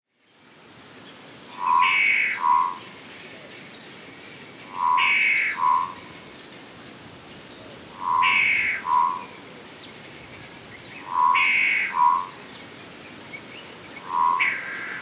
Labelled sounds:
Tropical Boubou (Laniarius major)
- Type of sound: call
- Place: Northern Tuli Game Reserve, Botswana
- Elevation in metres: 550
- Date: 2023-09-07 07:00